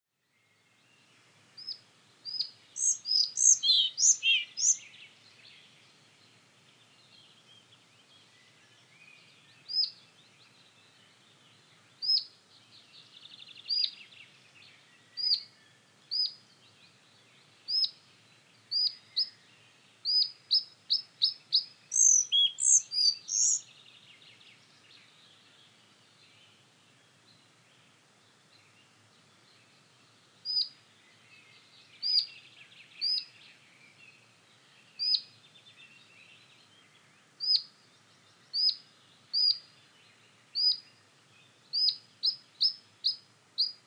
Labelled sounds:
Collared Flycatcher (Ficedula albicollis)
- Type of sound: song
- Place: Beijershamn, Öland, Sweden
- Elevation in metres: 50
- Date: 2012-05-20 15:00